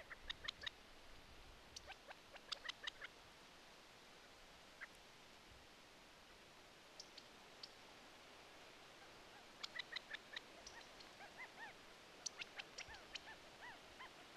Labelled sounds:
California Quail (Callipepla californica)